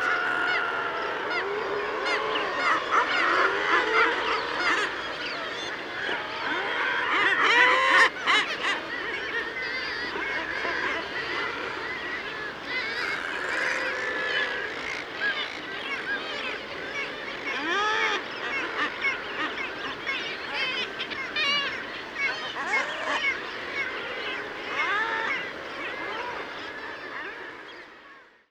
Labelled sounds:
Common Murre (Uria aalge)